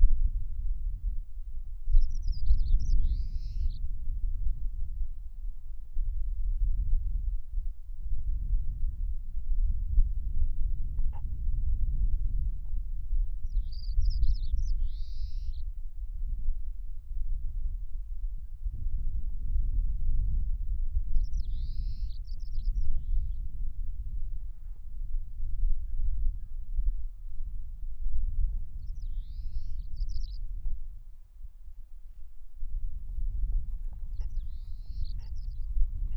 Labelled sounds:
Paramo Pipit (Anthus bogotensis)
- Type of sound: song
- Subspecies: bogotensis
- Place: Quinuales, sector El Salto, cerca de Bushcud, Chimborazo, Ecuador
- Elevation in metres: 3700
- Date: 2021-08-22 10:00